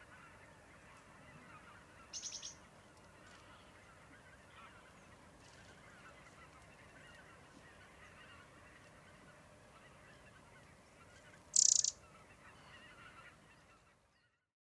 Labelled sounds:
Eurasian Wren (Troglodytes troglodytes)
- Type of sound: call